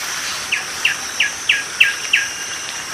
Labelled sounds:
Pin-striped Tit-Babbler (Mixornis gularis)
- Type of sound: song
- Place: Ghodaghodi Lake, Seti, Far-Western Region, Nepal
- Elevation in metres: 110
- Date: 2015-07-10 07:00
- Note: edited, last year first time recorded in area